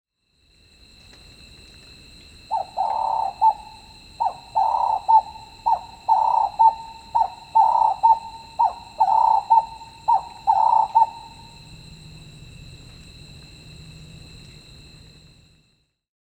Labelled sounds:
Ring-necked Dove (Streptopelia capicola)
- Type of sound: song
- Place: Northern Tuli Game Reserve, Botswana
- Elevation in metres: 550
- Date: 2023-09-09 19:00